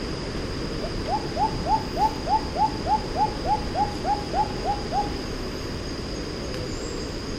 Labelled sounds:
Amboyna Cuckoo-Dove (Macropygia amboinensis)
- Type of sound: song
- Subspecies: keyensis
- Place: Kei Besar, Kabupaten Maluku Tenggara, Maluku, Indonesia
- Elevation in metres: 360
- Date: 2017-08-16 06:30